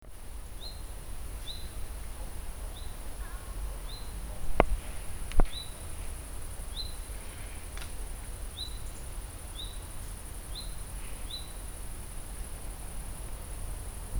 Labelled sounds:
Common Chiffchaff (Phylloscopus collybita)
- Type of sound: call
- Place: Saint-Hilaire-les-Places, Haute-Vienne, Nouvelle-Aquitaine, France
- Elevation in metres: 360
- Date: 2019-08-29 11:30
- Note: Sound in a forest